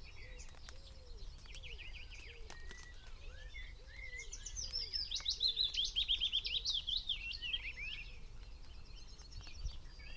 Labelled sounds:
Willow Warbler (Phylloscopus trochilus)
- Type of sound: song